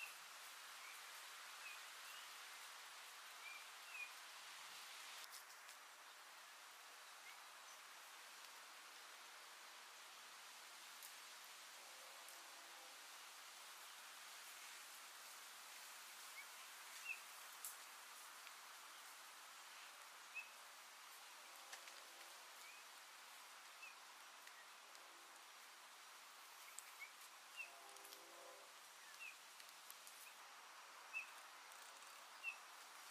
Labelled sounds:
Spot-breasted Oriole (Icterus pectoralis)